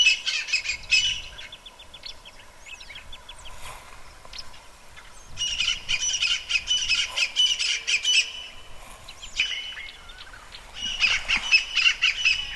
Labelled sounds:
Crested Francolin (Ortygornis sephaena)
- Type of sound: call